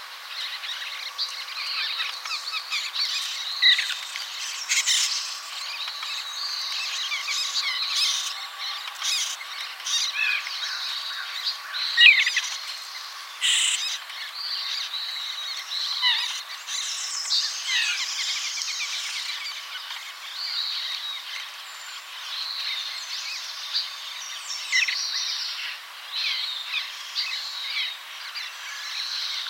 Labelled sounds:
White-breasted Nuthatch (Sitta carolinensis)